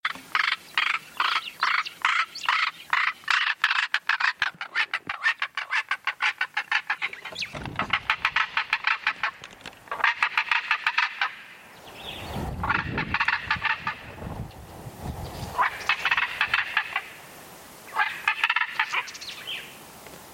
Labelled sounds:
Northern Black Korhaan (Afrotis afraoides)
- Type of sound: flight call
- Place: Cradock, Stormberg District, Eastern Cape, South Africa
- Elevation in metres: 1000
- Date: 2016-07-23 09:30
- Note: Bird seen calling and then flying past into a large open Karoo field